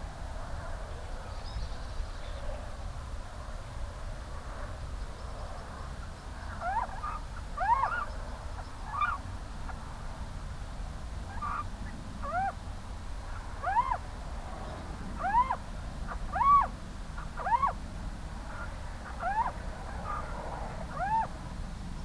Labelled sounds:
Little Owl (Athene noctua)